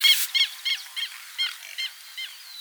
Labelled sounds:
Southern Lapwing (Vanellus chilensis)
- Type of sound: call, flight call
- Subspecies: cayennensis
- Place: Lago San Pablo, Otavalo, Imbabura, Ecuador
- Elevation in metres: 2700
- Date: 2012-03-27 16:00